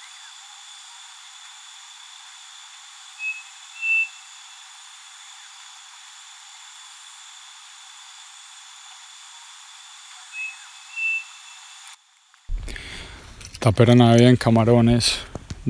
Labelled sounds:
Striped Cuckoo (Tapera naevia)
- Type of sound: song